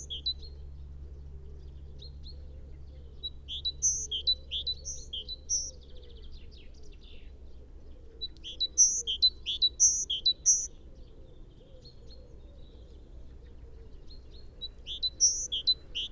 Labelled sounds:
Great Tit (Parus major)